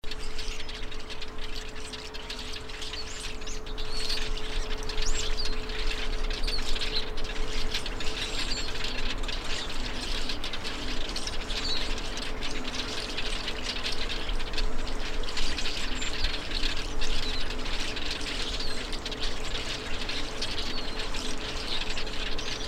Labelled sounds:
Brewer's Blackbird (Euphagus cyanocephalus)
- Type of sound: call
- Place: Swan Lake, Victoria, Vancouver Island, BC, Canada
- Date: 2012-10-09 18:29
- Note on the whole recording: pre-dusk roost Recorded on a Marantz PMD661 recorder using a Sennheiser ME66 microphone